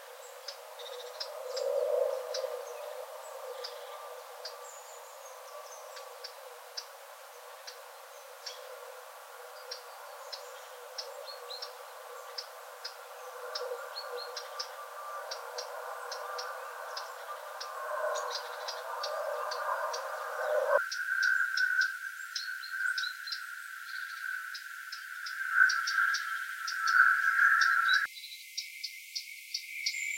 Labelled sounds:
Eurasian Blackcap (Sylvia atricapilla)
- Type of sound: alarm call